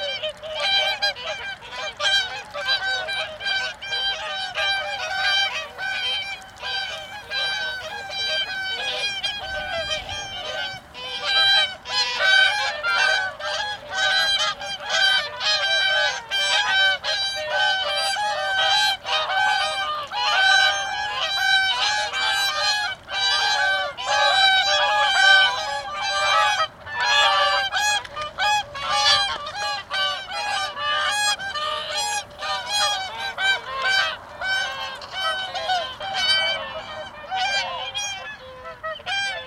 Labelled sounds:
Whooper Swan (Cygnus cygnus)